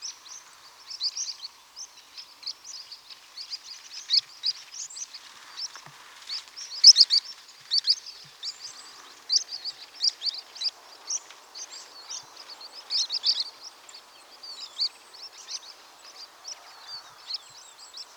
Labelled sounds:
Water Pipit (Anthus spinoletta)
- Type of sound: flight call
- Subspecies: spinoletta
- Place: Poigny-la-Forêt, Yvelines, Île-de-France, France
- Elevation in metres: 170
- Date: 2022-11-05 09:00